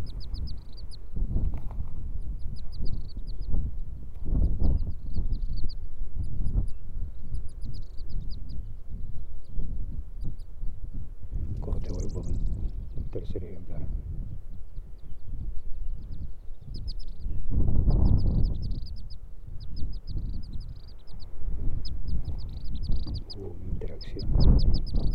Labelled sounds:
Buff-winged Cinclodes (Cinclodes fuscus)
- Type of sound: song